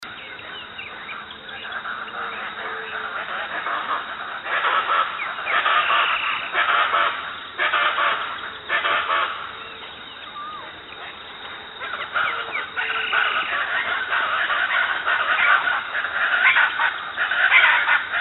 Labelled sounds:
Chaco Chachalaca (Ortalis canicollis)
- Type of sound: song
- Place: Estancia El cachape, Chaco, Argentina
- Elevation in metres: 60
- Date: 2015-11-29 09:00